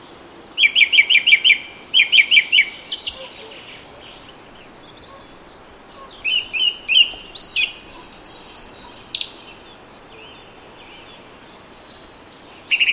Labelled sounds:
Song Thrush (Turdus philomelos)
- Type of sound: song